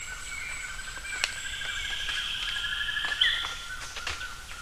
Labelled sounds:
Greyish Mourner (Rhytipterna simplex)
- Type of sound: song
- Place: Rio Cristalino Jungle Lodge, Mato Grosso, Brazil
- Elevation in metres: 200
- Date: 2005-07-26 09:00
- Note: ID certainty 100%. (Archiv. tape 375 side B track 31 seq. A)